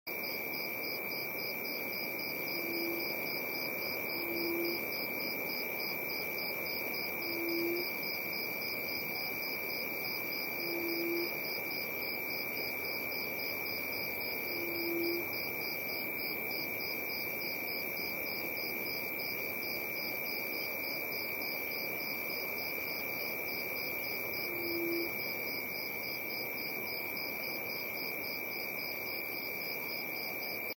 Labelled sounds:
Common Buttonquail (Turnix sylvaticus)
- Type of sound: song
- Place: sidi moussa-oualidia, el jadida, marruecos, Morocco
- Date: 2017-06-23